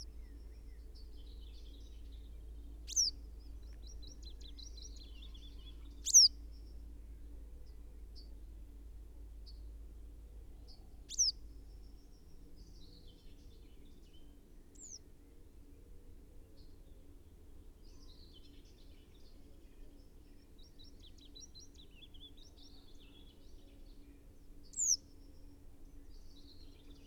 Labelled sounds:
Western Yellow Wagtail (Motacilla flava)
- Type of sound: call
- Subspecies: flavissima
- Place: Ryedale District, (near Helperthorpe), North Yorkshire, England, United Kingdom
- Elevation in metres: 80
- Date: 2019-05-06 06:48